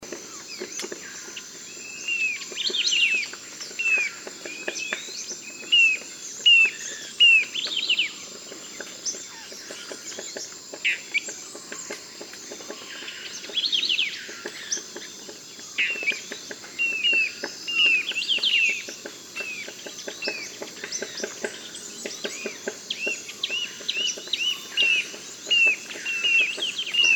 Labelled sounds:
Sclater's Antwren (Myrmotherula sclateri)
- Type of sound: song
- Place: 10km southeast of Borba, AM, Brazil
- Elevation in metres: 40
- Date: 2004-08-14 06:54